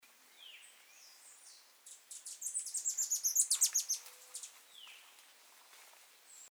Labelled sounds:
Tyrian Metaltail (Metallura tyrianthina)
- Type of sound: flight call
- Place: Above Leimebamba, Amazonas dept., Peru
- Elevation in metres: 3200
- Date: 2013-06-15 07:00
- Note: Chase call from an unseen individual flying by in understory of temperate cloudforest